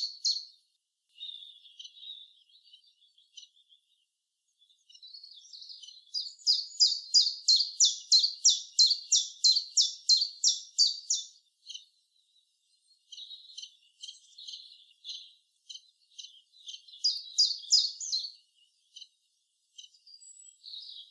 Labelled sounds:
Common Chiffchaff (Phylloscopus collybita)
- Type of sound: song